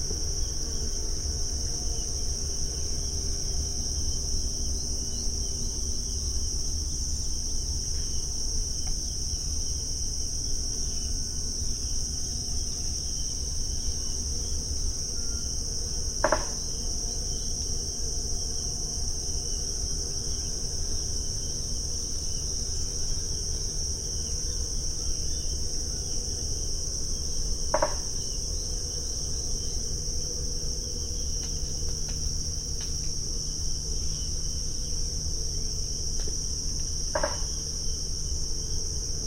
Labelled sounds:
Pale-billed Woodpecker (Campephilus guatemalensis)
- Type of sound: drumming